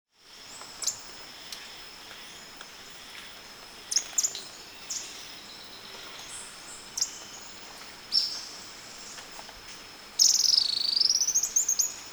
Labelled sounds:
Marble-faced Bristle Tyrant (Pogonotriccus ophthalmicus)
- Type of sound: call, song
- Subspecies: ophthalmicus
- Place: Wildsumaco, 5km NW Guagua Sumaco, Napo, Ecuador
- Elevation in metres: 1450
- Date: 2011-03-04 12:10